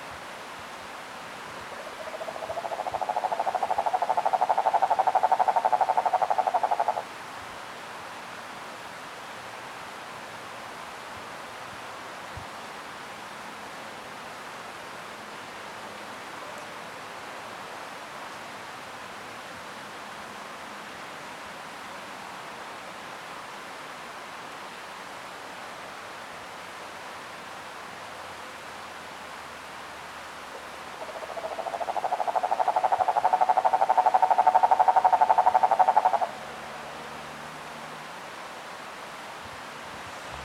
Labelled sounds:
Long-tufted Screech Owl (Megascops sanctaecatarinae)
- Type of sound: song